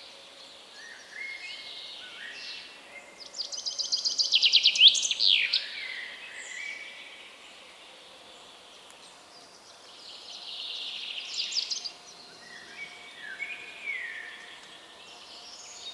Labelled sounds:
Common Chaffinch (Fringilla coelebs)
- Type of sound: song